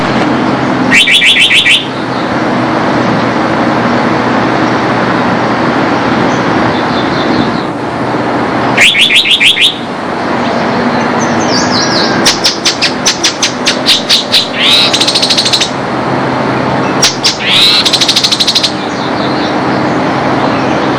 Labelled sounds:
San Andres Vireo (Vireo caribaeus)
- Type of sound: song
- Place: San Andres Island, Colombia
- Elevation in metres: 0
- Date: 2004-04-20
- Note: Courting song 5